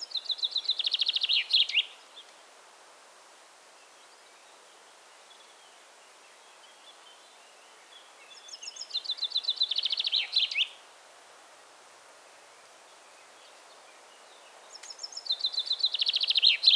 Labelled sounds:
Common Chaffinch (Fringilla coelebs)
- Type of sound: song